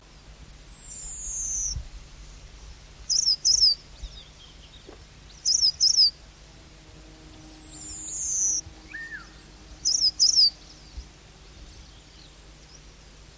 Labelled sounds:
Hume's Leaf Warbler (Phylloscopus humei)
- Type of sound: song
- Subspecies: mandellii
- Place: Qinghai; Nanqian Forest, China
- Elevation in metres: 3900
- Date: 2005-06-14